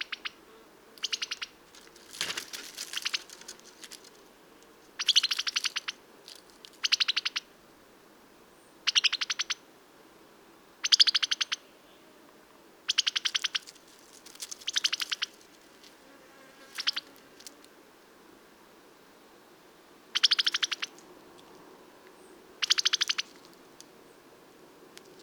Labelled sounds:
Hazel Grouse (Tetrastes bonasia)
- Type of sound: alarm call